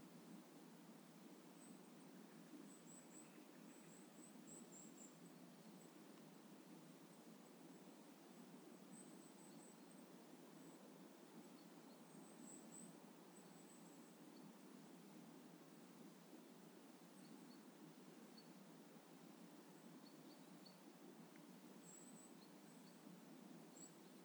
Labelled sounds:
Goldcrest (Regulus regulus)
- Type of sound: call